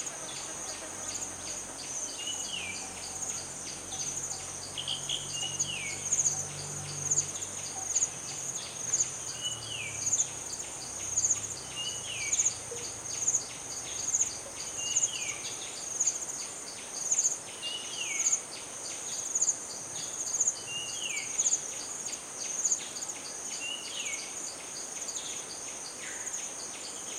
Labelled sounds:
Puff-throated Babbler (Pellorneum ruficeps)
- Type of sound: call